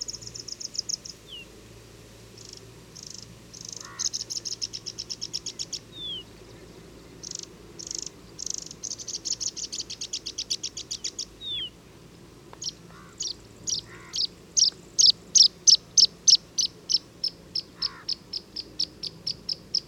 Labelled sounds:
Singing Bush Lark (Mirafra cantillans)